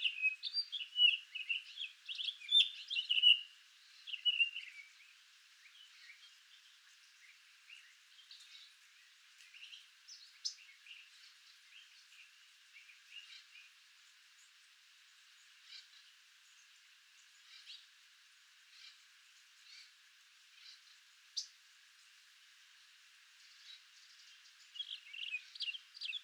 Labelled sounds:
Townsend's Solitaire (Myadestes townsendi)